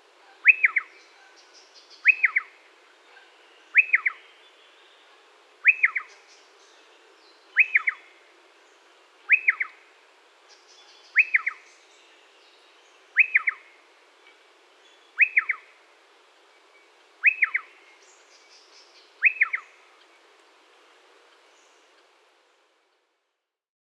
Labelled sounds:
Striated Pardalote (Pardalotus striatus)
- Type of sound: song